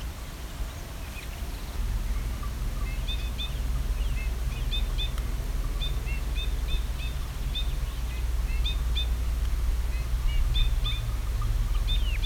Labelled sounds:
Two-barred Crossbill (Loxia leucoptera)
- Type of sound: call